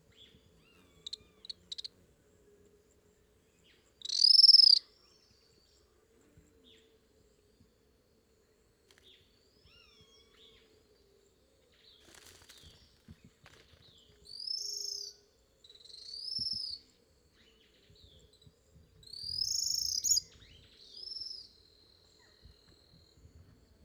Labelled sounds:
Plain Inezia (Inezia inornata)